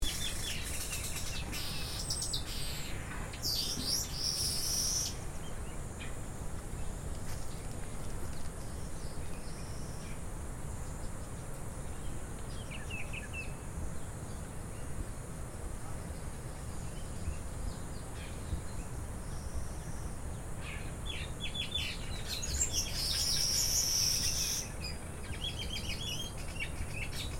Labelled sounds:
Village Weaver (Ploceus cucullatus)
- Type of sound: song
- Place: Mbam et Djerem National Park, starting point in the bank of the river, Cameroon
- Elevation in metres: 750
- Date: 2019-03-07 11:00
- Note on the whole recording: Same male as XC468042 but two minutes later